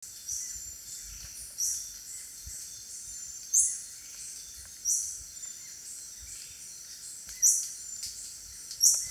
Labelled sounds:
Long-tailed Hermit (Phaethornis superciliosus)
- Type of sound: flight call
- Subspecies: muelleri
- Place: Dom Eliseu, Pará, Brazil
- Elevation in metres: 260
- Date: 2019-01-20 06:30
- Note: FCF 2558